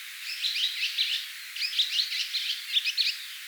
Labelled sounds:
Barn Swallow (Hirundo rustica)
- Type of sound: song
- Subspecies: tytleri
- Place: Rechka Mishiha village at Baikal Ringing Station, Tankhoy, Irkutsk, Russian Federation
- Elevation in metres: 461
- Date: 2018-05-30 04:36